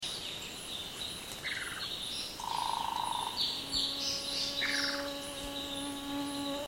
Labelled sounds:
Bicolored Antvireo (Dysithamnus occidentalis)
- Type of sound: call
- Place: ECOAN Lodge, Abra Patricia, San Martin, Peru
- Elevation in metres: 2000
- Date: 2013-05-30